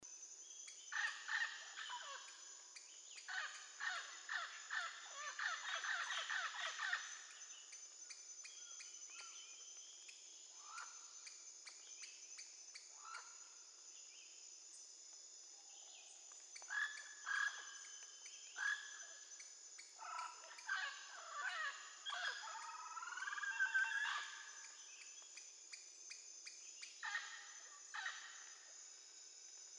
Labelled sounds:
Southern Mealy Amazon (Amazona farinosa)
- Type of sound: call, song
- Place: Montagne de Kaw - Roura, French Guiana
- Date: 2010-06-27 06:47